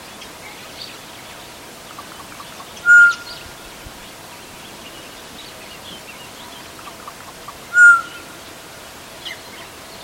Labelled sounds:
Bokmakierie (Telophorus zeylonus)
- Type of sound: song
- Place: Rietvlei nr 2, Montagu, Western Cape, South Africa
- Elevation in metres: 440
- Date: 2017-07-30 13:36
- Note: kokokoko-too! song phrase